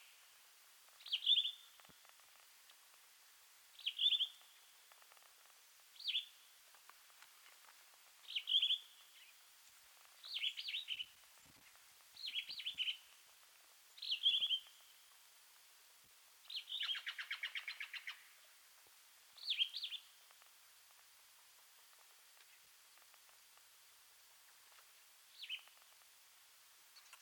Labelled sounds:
Townsend's Solitaire (Myadestes townsendi)
- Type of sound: phrases